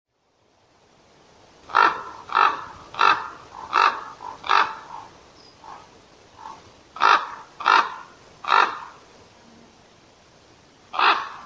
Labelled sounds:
Northern Raven (Corvus corax)
- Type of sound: call
- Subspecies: laurencei
- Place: Kozi moghili, Strelcha, Pazardzhik Province, Bulgaria
- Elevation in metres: 650
- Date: 2016-05-17 13:11
- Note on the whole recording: A pair of ravens calling in a pine forest. Four juveniles near by. This pair nest in this forest every year. This recording is a part of a series of five recordings I made this day